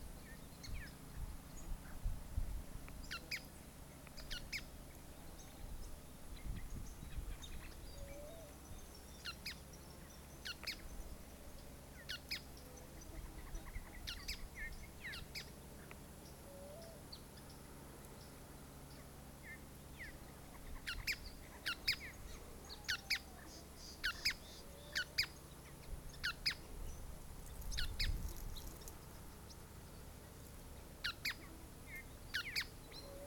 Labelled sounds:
Hoary-throated Spinetail (Synallaxis kollari)
- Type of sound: song
- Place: left bank of Rio Uraricuera, just east of BR-174, Roraima, Brazil
- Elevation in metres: 80
- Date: 2013-02-04 08:16
- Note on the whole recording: Distance to mic. initially 8m, then moves to 4m between (0:20) and (1:23). Natural song given on or within 0.25m of ground, in low grassy scrub in dry seasonally flooded savannah at edge of gallery thorn forest. Some minor wind noise. Different individual to XC122702